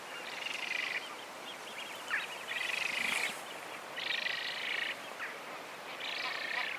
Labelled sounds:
Eurasian Spoonbill (Platalea leucorodia)
- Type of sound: begging call
- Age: juvenile
- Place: Hensies, Hainaut, Wallonie, Belgium
- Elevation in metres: 20
- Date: 2020-09-23 12:00
- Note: 1 juv running behind an adult while begging call for food. The birds were quite far (200m) and the weather was windy. ME66 + Mixpre 3 + 10 dB, HP Filter 6dB